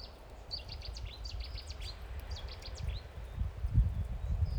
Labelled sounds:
Cetti's Warbler (Cettia cetti)
- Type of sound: song
- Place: Spurn Point, East Riding of Yorkshire, England, United Kingdom
- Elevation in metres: 10
- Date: 2023-04-23 06:30